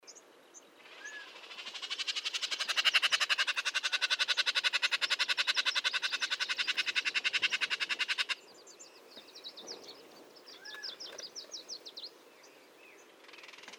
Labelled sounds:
Bullock's Oriole (Icterus bullockii)
- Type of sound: call, song
- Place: Portal, Arizona, United States
- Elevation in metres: 1400
- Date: 2015-05-01 05:12
- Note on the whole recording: starts with a fight between two adult male Bullock's Orioles in the short mesquites that is the typical dawn song area, the fight continuing to 0:19 when the actual sounds during combat go on for two seconds ; an adult male Hooded also present and calling but quickly out of it if actually involved at all; the Bullock's moved off and sorted things out, and one returned and did more of the early-season dawn rattling, but there was also typical dawn song at 1:18 with a variety of interesting notes; then audible wing beats and faint ree-ree-ree suggesting another fight; too dark to see what was going on